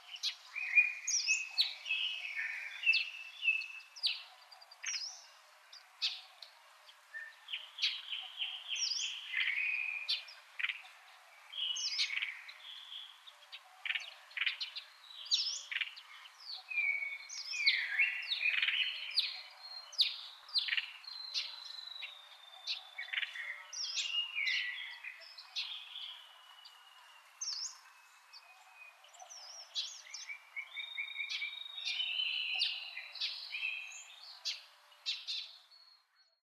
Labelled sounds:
Yellow-browed Warbler (Phylloscopus inornatus)